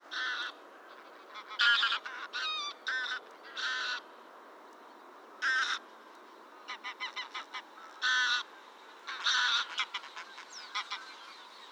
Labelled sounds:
Greylag Goose (Anser anser)
- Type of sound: flight call
- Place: Degernäs, Umeå, Västerbottens län, Sweden
- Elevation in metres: 10
- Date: 2018-09-14 06:30